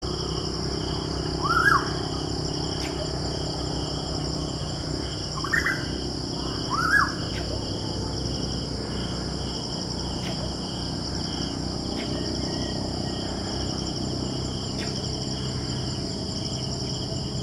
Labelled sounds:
Asian Koel (Eudynamys scolopaceus)
- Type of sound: call, song
- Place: Puerto Galera, Oriental Mindoro, MIMAROPA, Philippines
- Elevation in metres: 340
- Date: 2016-10-18 07:30